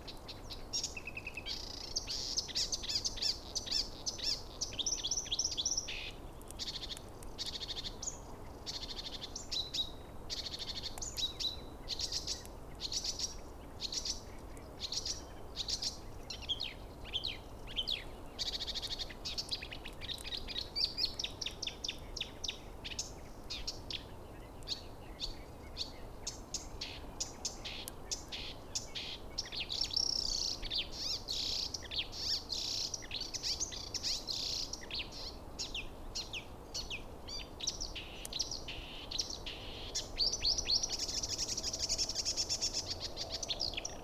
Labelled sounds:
Marsh Warbler (Acrocephalus palustris)
- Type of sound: song